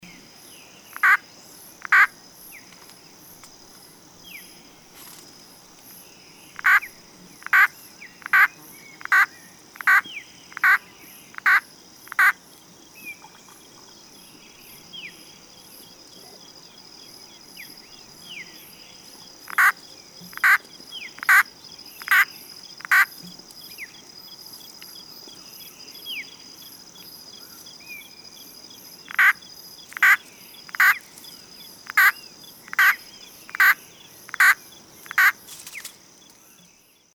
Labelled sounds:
Rio de Janeiro Antbird (Cercomacra brasiliana)
- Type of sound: song
- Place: Boa Nova, BA - wet forest, Brazil
- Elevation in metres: 825
- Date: 2001-11-08 16:16
- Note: In bushes in pasture, near edge of humid forest. Song of male after playback of pre-recorded tape